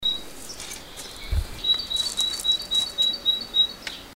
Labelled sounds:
Eurasian Blue Tit (Cyanistes caeruleus)
- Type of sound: song
- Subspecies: caeruleus
- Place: Chateau de Camon, Camon, France
- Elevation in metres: 400
- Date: 2011-05-10